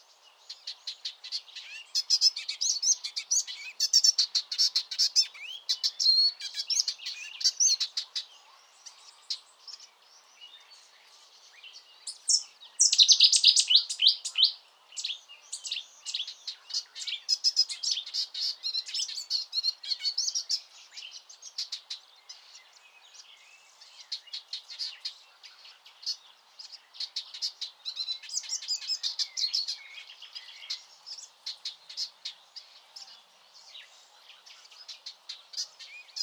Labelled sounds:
Western Olivaceous Warbler (Iduna opaca)
- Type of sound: song